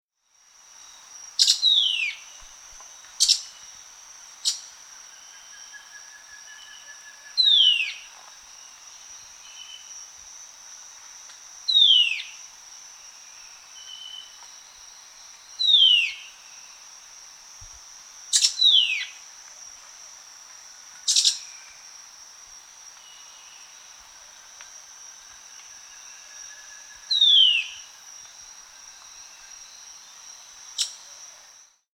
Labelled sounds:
Spot-winged Antbird (Myrmelastes leucostigma)